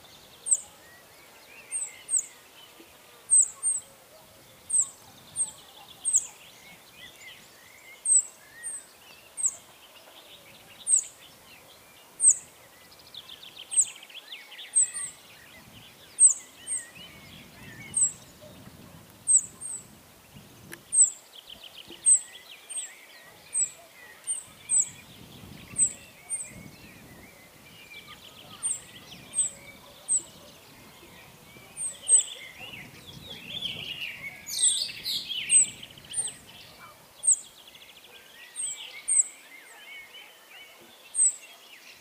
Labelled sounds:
Rock Bunting (Emberiza cia)
- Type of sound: call
- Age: adult
- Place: Tierra de Barros (near Hornachos), Badajoz, Extremadura, Spain
- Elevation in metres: 700
- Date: 2020-05-05 20:00